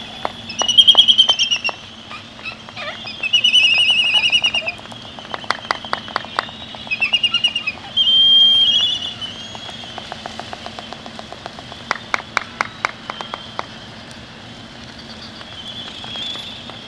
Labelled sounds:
Laysan Albatross (Phoebastria immutabilis)